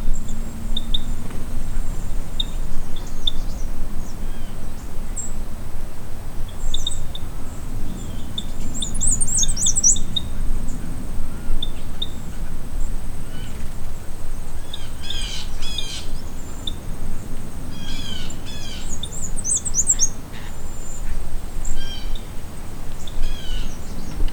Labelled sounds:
Purple Finch (Haemorhous purpureus)
- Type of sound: call